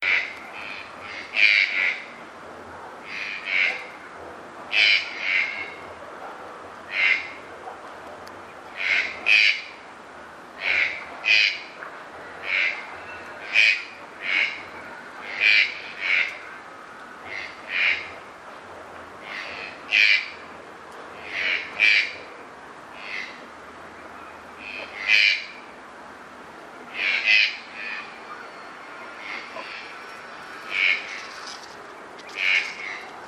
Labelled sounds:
Green-billed Toucan (Ramphastos dicolorus)
- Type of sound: song
- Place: Balneário Camboriú, Balneário Camboriú, Santa Catarina, Brazil
- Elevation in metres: 70
- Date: 2014-08-20 10:00